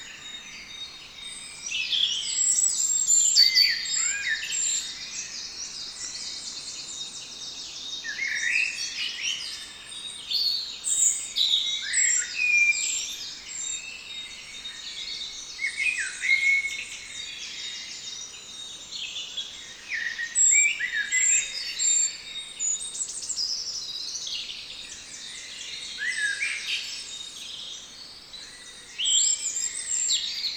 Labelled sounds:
Eurasian Treecreeper (Certhia familiaris)
- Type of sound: call